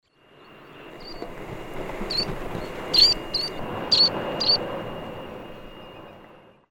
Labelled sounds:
Least Sandpiper (Calidris minutilla)
- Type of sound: flight call
- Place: Guayas: "Ecuasal", near Salinas, Santa Elena Peninsula, Ecuador
- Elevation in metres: 10